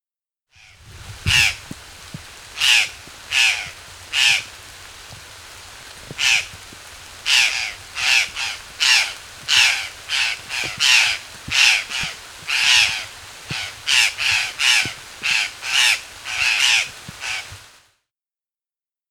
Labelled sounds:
Purplish Jay (Cyanocorax cyanomelas)
- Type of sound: call
- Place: Coroico, Nor Yungas, Departamento de La Paz, Bolivia
- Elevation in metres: 1800
- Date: 2019-09-11 07:00